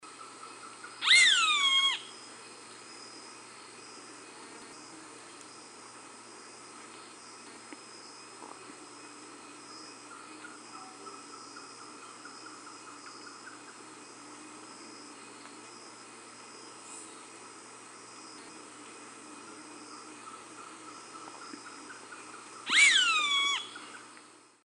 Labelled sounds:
Roadside Hawk (Rupornis magnirostris)
- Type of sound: call
- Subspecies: occiduus
- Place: Reserva Extrativista Alto Juruá. Foz do Breu, Brazil
- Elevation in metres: 230
- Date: 1999-09-11 12:15
- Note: Edge of v‡rzea forest